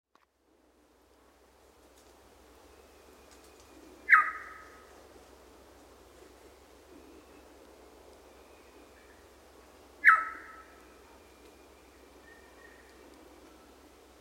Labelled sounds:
New Zealand Bellbird (Anthornis melanura)
- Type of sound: call
- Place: Pōhara, Golden Bay, Tasman District, Tasman, New Zealand
- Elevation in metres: 10
- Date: 2016-07-06 07:00
- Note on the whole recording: Recorded at Pohara in Golden Bay, this Bellbird track is a very simple one or two note call, not enough to be able to call it a song. Bellbird vocal repertoire can very, though nowhere near as much as the other NZ honeyeater, the Tui